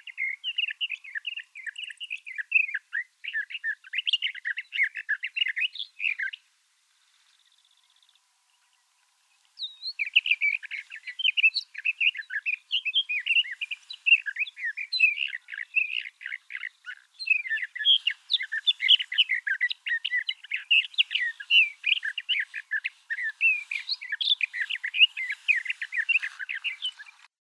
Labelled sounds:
Sage Thrasher (Oreoscoptes montanus)
- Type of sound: song